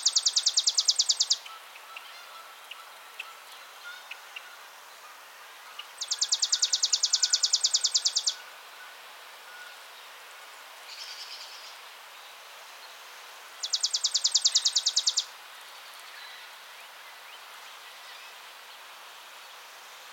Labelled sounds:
Chipping Sparrow (Spizella passerina)
- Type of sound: song